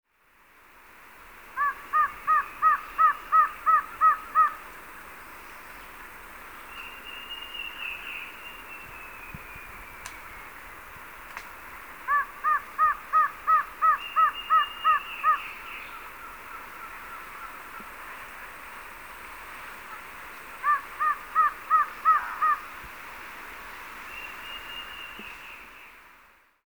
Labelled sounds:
White-shouldered Antshrike (Thamnophilus aethiops)
- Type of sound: song
- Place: Caracaraí, Roraima, Brazil
- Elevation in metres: 50
- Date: 2022-01-11 10:56